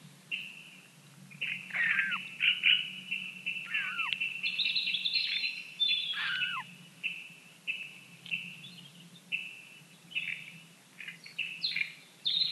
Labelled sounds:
Water Rail (Rallus aquaticus)
- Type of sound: song